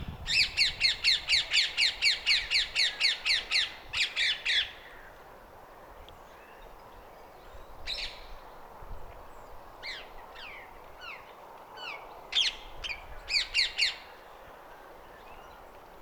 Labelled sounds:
Rose-ringed Parakeet (Psittacula krameri)
- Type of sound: call
- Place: Great Britain (near Oxford), Oxfordshire, England, United Kingdom
- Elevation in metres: 60
- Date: 2021-03-05 13:45
- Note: Comments: None. Recording modifications: No edits. Recorded using Olympus LS-P1. Habitat (inc. vegetation and level): Tree lane surrounded by flooded meadows. Bird perched. Behaviour: Bird calling while perched. Sex (with ID cues): None. Weather and other conditions: Cloudy afternoon. Comments on other birds: None